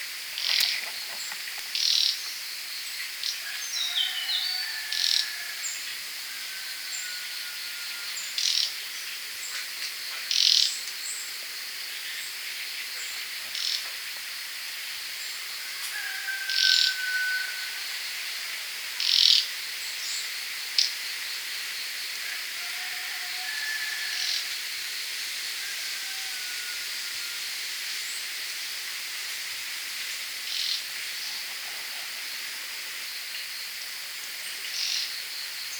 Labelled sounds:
Taiga Flycatcher (Ficedula albicilla)
- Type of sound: call
- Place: Zhanjiang Shi, Guangdong Sheng, China
- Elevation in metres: 30
- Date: 2018-11-27 11:30
- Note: typical rattling call